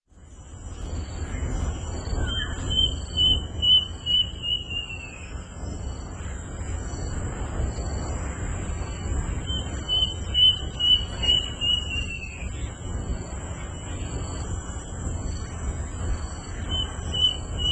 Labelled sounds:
Plaintive Cuckoo (Cacomantis merulinus)
- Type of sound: song
- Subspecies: threnodes
- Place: Central Catchment Nature Reserve, Singapore
- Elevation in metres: 60
- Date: 2014-06-11 10:30